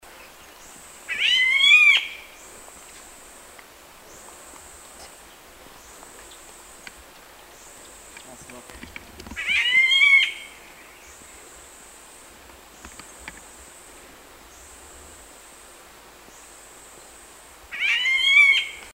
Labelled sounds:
Maroon Oriole (Oriolus traillii)
- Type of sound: call
- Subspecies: traillii
- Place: Kori La, Mongar, Bhutan
- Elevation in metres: 2000
- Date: 2012-11-19 12:30
- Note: Filtered for bug noise with some of it cut out. After playback of XC115238